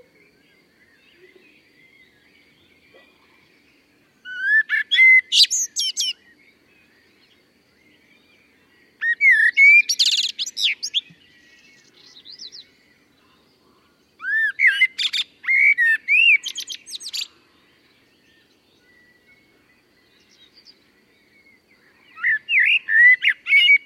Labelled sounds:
Common Blackbird (Turdus merula)
- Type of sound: song